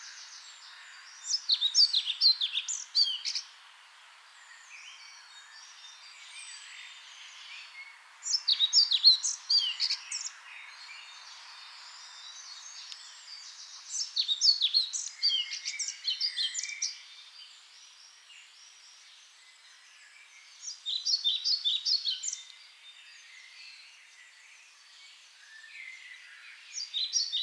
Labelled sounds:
European Pied Flycatcher (Ficedula hypoleuca)
- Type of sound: song
- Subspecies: hypoleuca
- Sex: male
- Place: Frohnau, Berlin, north-eastern part, Germany
- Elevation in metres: 50
- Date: 2017-05-14 09:15
- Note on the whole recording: intensive song of a single male occupying a nest box and trying to attract female